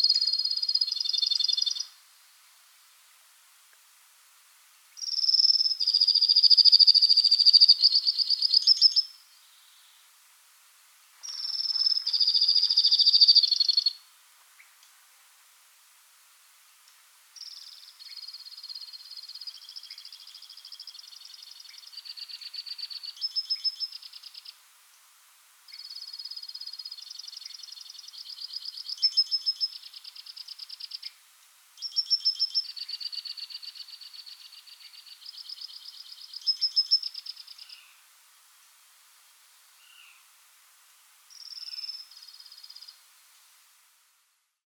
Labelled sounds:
Two-barred Crossbill (Loxia leucoptera)